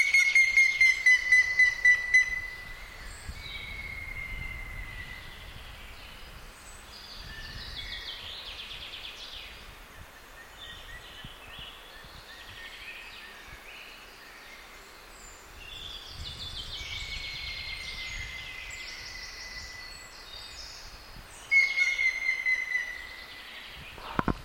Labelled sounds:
Grey-headed Woodpecker (Picus canus)
- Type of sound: duet, song
- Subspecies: canus
- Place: Pilisszentlelek, Esztergom District, Hungary
- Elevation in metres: 380
- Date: 2021-04-07 09:30